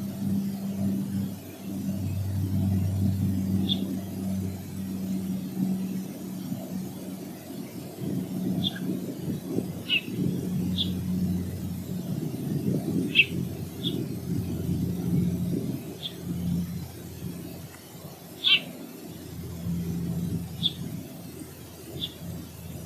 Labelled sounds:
Eurasian Tree Sparrow (Passer montanus)